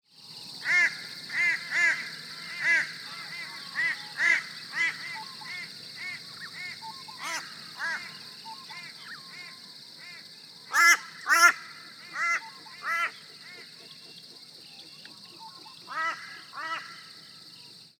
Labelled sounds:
Torresian Crow (Corvus orru)
- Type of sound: call
- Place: Georgetown, Etheridge Shire, Queensland, Australia
- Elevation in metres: 260
- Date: 2022-02-01 08:30